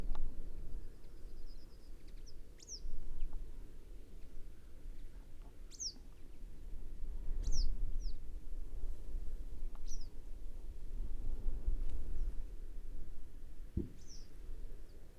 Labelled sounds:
Western Yellow Wagtail (Motacilla flava)
- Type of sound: call, flight call
- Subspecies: flavissima
- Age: adult
- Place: Ryedale District (near West Lutton), North Yorkshire, England, United Kingdom
- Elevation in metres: 110
- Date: 2020-07-25 06:33